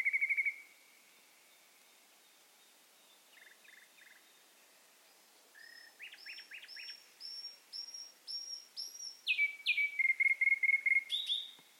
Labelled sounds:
Common Nightingale (Luscinia megarhynchos)
- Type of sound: song